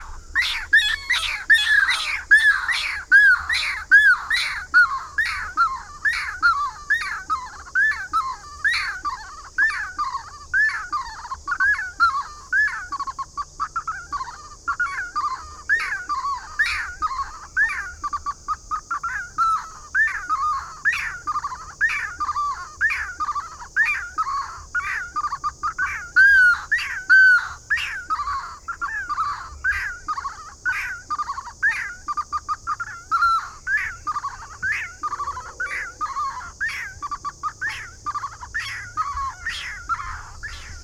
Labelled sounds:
Pale-vented Bush-hen (Amaurornis moluccana)
- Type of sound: call
- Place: Ashgrove Ave near Raleigh Pde, stop 23 (near Ashgrove), Brisbane City, Queensland, Australia
- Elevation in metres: 20
- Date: 2023-12-19 07:00
- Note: This is a recording of 2 birds, not seen during the recording